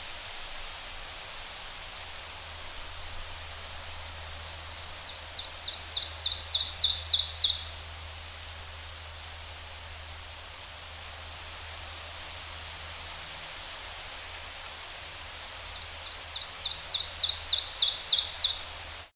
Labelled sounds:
Ovenbird (Seiurus aurocapilla)
- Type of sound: song